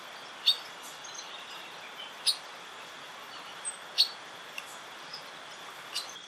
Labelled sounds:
White-lined Tanager (Tachyphonus rufus)
- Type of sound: call
- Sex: male
- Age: adult
- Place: Itauçu, Fazenda Serrinha-Goiás, Brazil
- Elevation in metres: 850
- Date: 2022-07-07 8:17